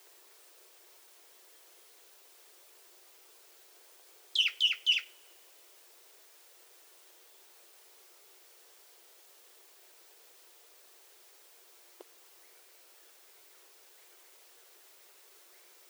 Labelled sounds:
Beautiful Jay (Cyanolyca pulchra)
- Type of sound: call